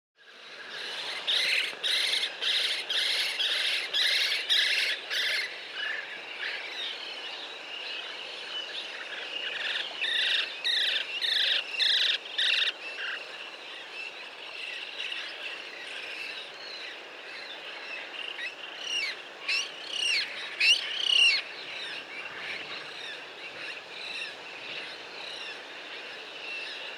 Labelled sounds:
Cassin's Auklet (Ptychoramphus aleuticus)
- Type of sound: song
- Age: adult
- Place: Southeast Farallon Island, San Francisco County, California, United States
- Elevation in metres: 30
- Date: 2023-11-02 21:30
- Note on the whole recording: Calls from Cassin's Auklet, several in the recording amongst hundreds on the Southeast Farallon Island tonight. Conditions were a bit breezy, with dense fog and no moon. Recorded with my parabolic mic